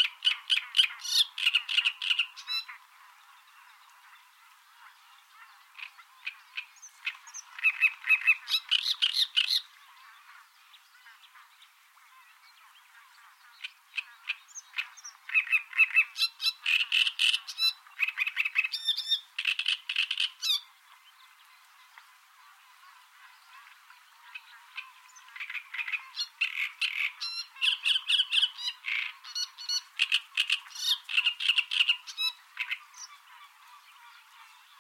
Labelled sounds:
Great Reed Warbler (Acrocephalus arundinaceus)
- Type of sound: song